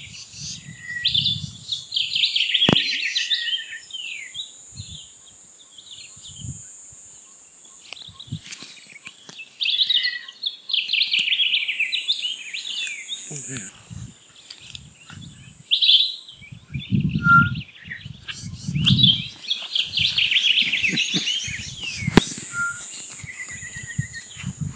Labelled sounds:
Sombre Greenbul (Andropadus importunus)
- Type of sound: song